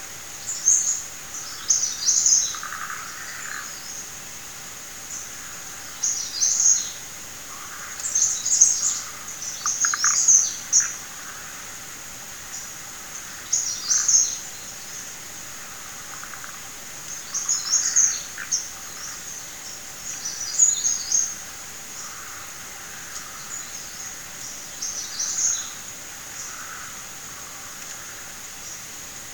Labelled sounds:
Island Leaf Warbler (Phylloscopus poliocephalus)